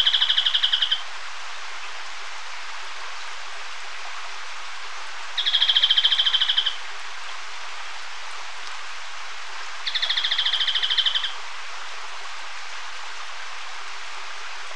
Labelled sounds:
Chusquea Tapaculo (Scytalopus parkeri)
- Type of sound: song